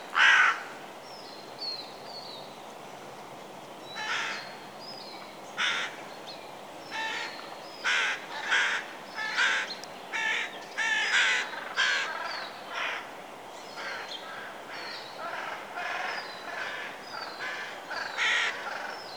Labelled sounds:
Hooded Crow (Corvus cornix)
- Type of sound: alarm call, call
- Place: Sönnerstgrundet, Umeå, Västerbottens län, Sweden
- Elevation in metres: 0
- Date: 2017-07-20 06:00